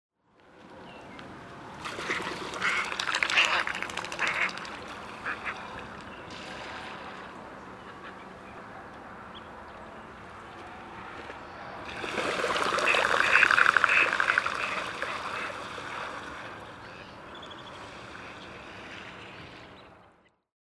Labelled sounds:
Gadwall (Mareca strepera)
- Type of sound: flight call
- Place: Santa Ana National Wildlife Refuge, Texas, United States
- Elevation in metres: 30
- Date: 2017-12-18 07:52